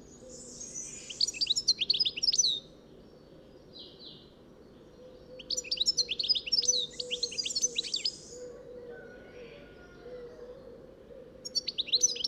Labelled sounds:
European Goldfinch (Carduelis carduelis)
- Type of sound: song